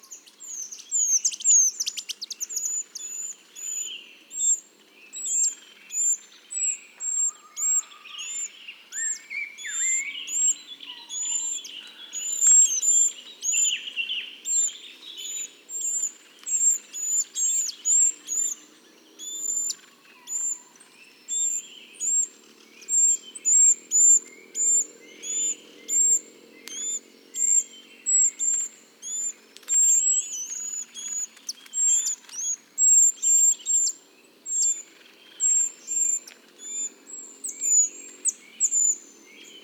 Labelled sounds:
Small Minivet (Pericrocotus cinnamomeus)
- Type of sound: call
- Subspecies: saturatus
- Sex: male
- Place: Taman Huta Raya, nr Sukuh Temple, Mt Lawu, Jawa Tengah, Indonesia
- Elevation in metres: 1200
- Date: 2022-07-13 07:00
- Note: Foraging flock of birds. Norm, 12dB HP filt at 1kHz